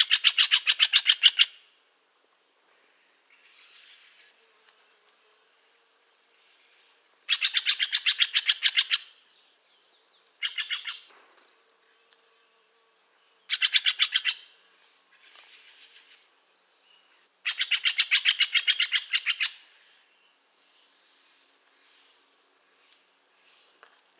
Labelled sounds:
Steller's Jay (Cyanocitta stelleri)
- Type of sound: call